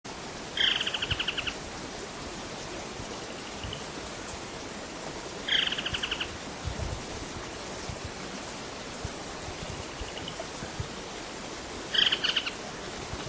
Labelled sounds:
Masked Trogon (Trogon personatus)
- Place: Pillahuata, Manu Road, Peru
- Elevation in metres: 2730
- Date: 2006-04-27 8:00